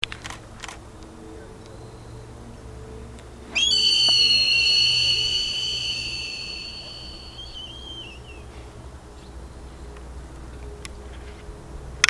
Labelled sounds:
Great Black Hawk (Buteogallus urubitinga)
- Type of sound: alarm call
- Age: juvenile
- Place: Rio Grande., Brazil
- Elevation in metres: 750
- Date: 2014-08-05 11:17